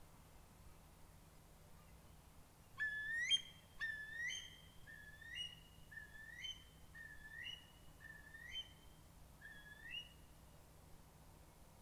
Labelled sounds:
Eurasian Curlew (Numenius arquata)
- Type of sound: nocturnal flight call
- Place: Great Britain (near Ulverston), Cumbria, England, United Kingdom
- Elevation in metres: 20
- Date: 2020-05-04 04:19
- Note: 2nd batch of 7 calls, recorded over urban area